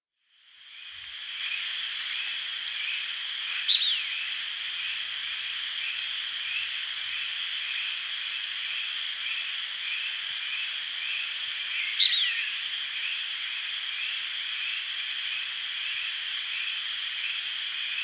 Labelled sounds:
Blackish Pewee (Contopus nigrescens)
- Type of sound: song
- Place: Tarapoto tunnel road, San Martín, Peru
- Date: 2008-01-03 07:30
- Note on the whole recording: ID certainty 100%. (Archiv. tape 525 side A track 100 seq. A)